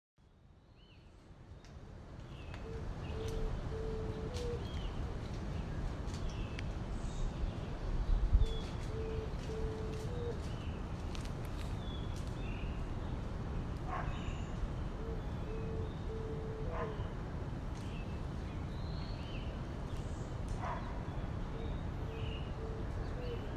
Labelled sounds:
West Peruvian Dove (Zenaida meloda)
- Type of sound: song
- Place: Humedal de Mantagua, Valparaiso, Región de Valparaíso, Chile
- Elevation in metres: 10
- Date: 2020-09-12 17:00